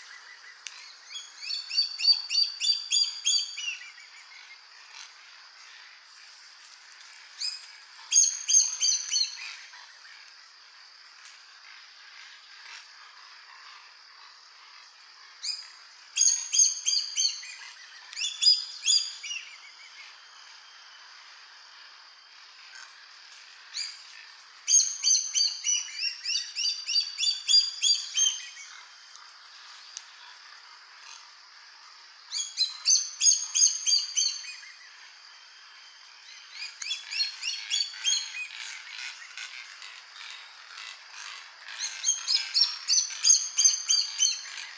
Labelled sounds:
Common Black Hawk (Buteogallus anthracinus)
- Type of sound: song